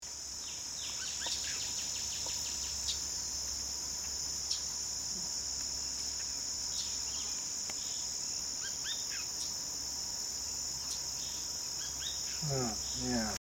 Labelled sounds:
Rufous-breasted Spinetail (Synallaxis erythrothorax)
- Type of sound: song
- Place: Parque Arqueológico Los Naranjos, along canal, Santa Cruz de Yojoa, Cortés, Honduras
- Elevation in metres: 650
- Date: 2014-02-09 12:00